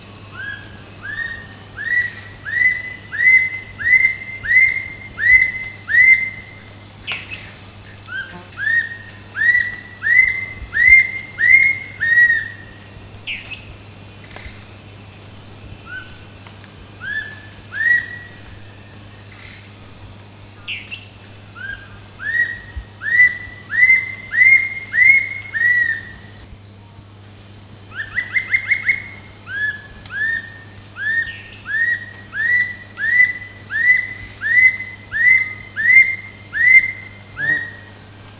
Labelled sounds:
White-eyed Attila (Attila bolivianus)
- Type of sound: song
- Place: Cocha Cashu Biological Station, Manu National Park, Peru
- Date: 2001-09-22